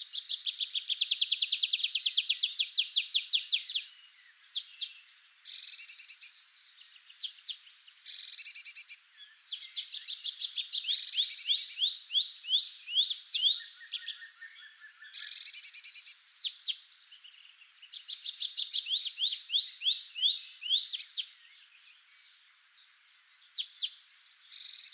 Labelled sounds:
Tree Pipit (Anthus trivialis)
- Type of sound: song